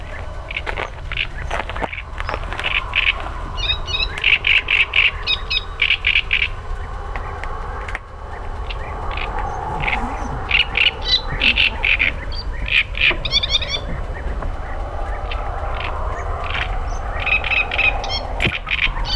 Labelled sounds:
Great Reed Warbler (Acrocephalus arundinaceus)
- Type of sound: song
- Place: Mas d'Agon, Camargue, France
- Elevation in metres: 0
- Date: 2023-07-09 09:00